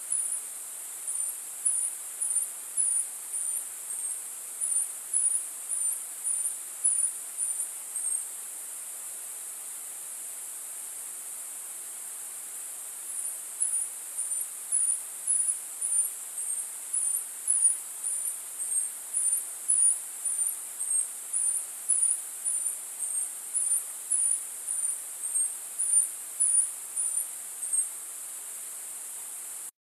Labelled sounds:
Olive-striped Flycatcher (Mionectes olivaceus)